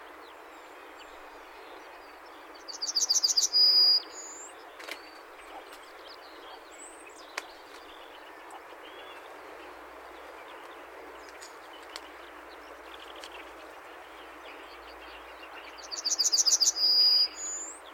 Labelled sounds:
Yellowhammer (Emberiza citrinella)
- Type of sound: song